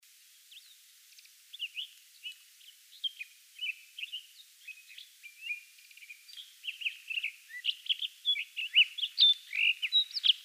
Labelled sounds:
Townsend's Solitaire (Myadestes townsendi)
- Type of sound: flight song
- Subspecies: townsendi
- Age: adult
- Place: Glacier Trail, Great Basin N.P., Nevada, United States
- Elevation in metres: 3100
- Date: 2018-06-08 08:23
- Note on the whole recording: flight song from the start as it launched from a hilltop conifer and flew over me, about 50m up, and went out over the valley, not always in view; I often could not hear it, when I could see it doing fairly level loops over 300m above the valley below, always at least 100m up and generally 100-200m up, the flight level with slightly irregular wingbeats making it bounce a little in flight, but nothing really exaggerated; all songs in this recording are flight songs in a continuous flight series